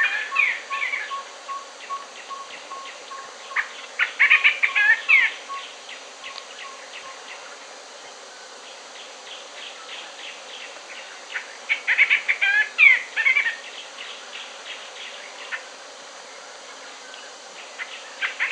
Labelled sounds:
Grey-olive Greenbul (Phyllastrephus cerviniventris)
- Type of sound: song